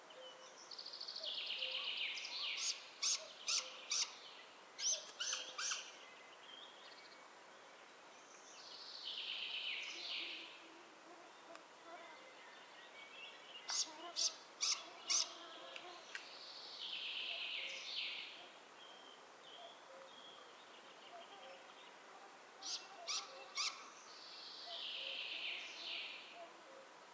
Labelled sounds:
Great Grey Owl (Strix nebulosa)
- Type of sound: begging call
- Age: juvenile
- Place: Sobibór Forest, Włodawa, włodawski, lubelskie, Poland
- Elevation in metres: 170
- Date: 2022-05-31 19:00
- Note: mixed forest with marshes, 1 owlet outside the nest, 1 on the nest, female in the background at the beggining